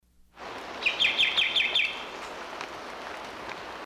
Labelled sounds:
Slaty Robin (Peneothello cyanus)
- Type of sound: song
- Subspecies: subcyanus
- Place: "Ambua Lodge" area, Southern Highlands Province, Papua New Guinea
- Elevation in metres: 2080
- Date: 1999-08-06 16:00
- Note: Reference: 1999: 1:29:59-1:30:03